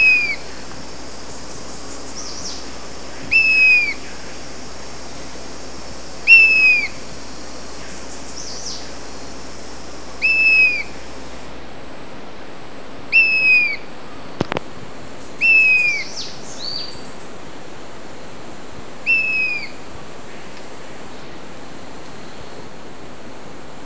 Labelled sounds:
Dusky-capped Flycatcher (Myiarchus tuberculifer)
- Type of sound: call